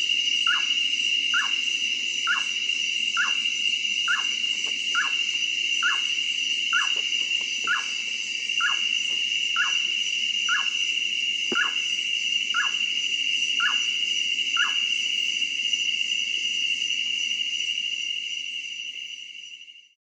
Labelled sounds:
Brown Nightjar (Veles binotatus)
- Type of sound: song